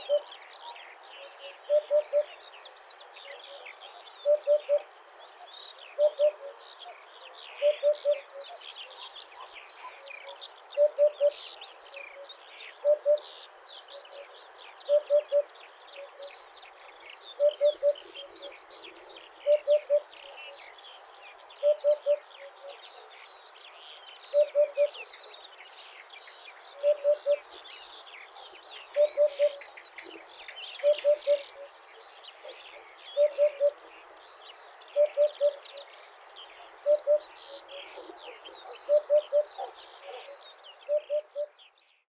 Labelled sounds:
Eurasian Hoopoe (Upupa epops)
- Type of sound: song